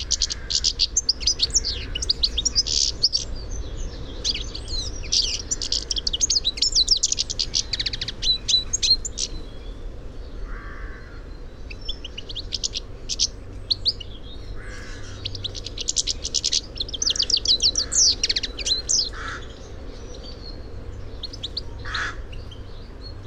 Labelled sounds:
European Goldfinch (Carduelis carduelis)